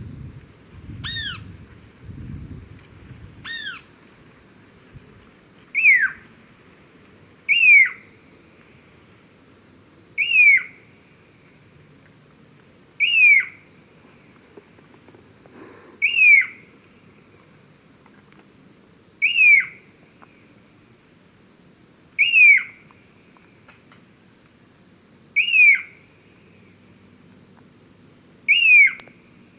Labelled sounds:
Ocellated Tapaculo (Acropternis orthonyx)
- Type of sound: song